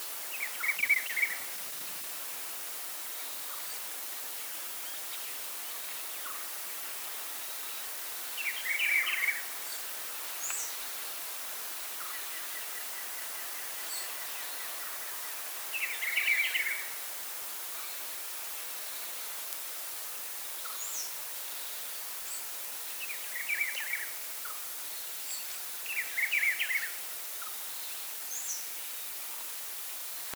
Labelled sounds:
Rufous-browed Peppershrike (Cyclarhis gujanensis)
- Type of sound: song